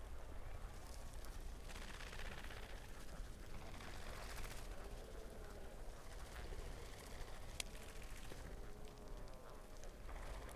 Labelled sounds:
Atlantic Puffin (Fratercula arctica)
- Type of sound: call